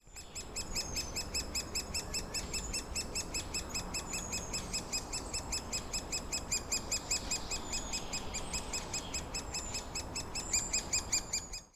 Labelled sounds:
Great Spotted Woodpecker (Dendrocopos major)
- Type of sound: begging call
- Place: Mustavuori, Helsinki, Uusimaa, Finland
- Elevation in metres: 10
- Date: 2018-06-11 06:00